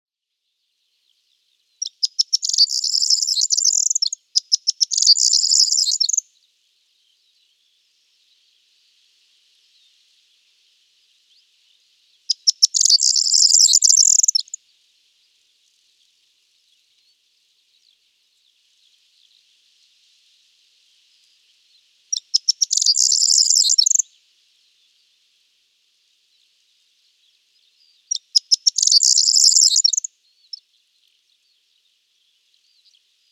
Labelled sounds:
Corn Bunting (Emberiza calandra)
- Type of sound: flight call, song
- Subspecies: calandra
- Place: Gmina Dobrzyca, Powiat pleszewski, Wielkopolskie, Poland
- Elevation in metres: 140
- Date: 2023-03-14 08:00